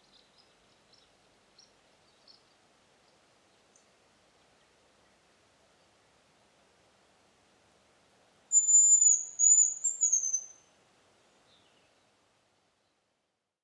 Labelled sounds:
Hazel Grouse (Tetrastes bonasia)
- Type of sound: song